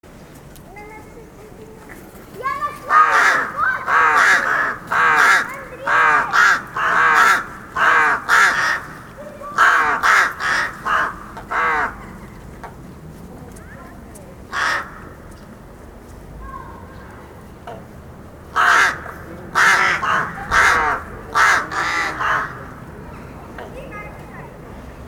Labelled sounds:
Rook (Corvus frugilegus)
- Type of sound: call
- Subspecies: frugilegus
- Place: Башмачникова (near Cheboksary), gorod Cheboksary, Chuvashia, Russian Federation
- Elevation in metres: 160
- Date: 2016-04-18 13:00